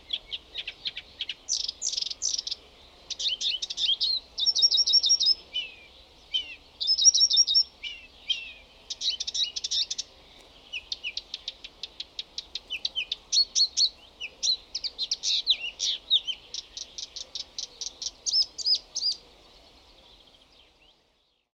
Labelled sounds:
Blyth's Reed Warbler (Acrocephalus dumetorum)
- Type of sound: song